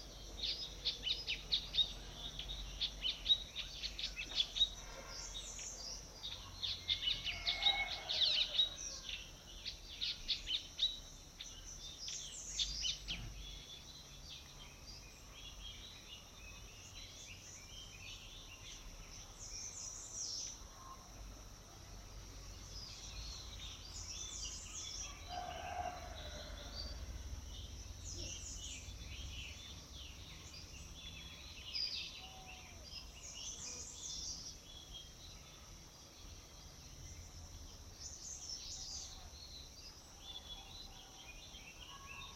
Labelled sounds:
Ashy Drongo (Dicrurus leucophaeus)
- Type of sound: call